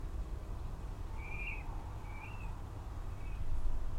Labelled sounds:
Water Rail (Rallus aquaticus)
- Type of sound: flight call, nocturnal flight call
- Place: Moeskroen, Henegouwen, Waals Gewest, Belgium
- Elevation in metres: 30
- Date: 2021-03-25 22:25